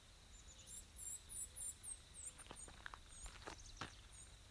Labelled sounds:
Rufous-crowned Sparrow (Aimophila ruficeps)
- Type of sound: flight call
- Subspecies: scottii
- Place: Carr Canyon (lower picnic area), near Hereford, AZ, Cochise County, United States
- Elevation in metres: 1600
- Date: 2018-07-18 05:19